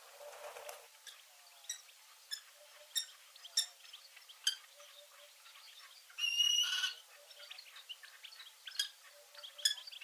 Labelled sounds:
Common Kestrel (Falco tinnunculus)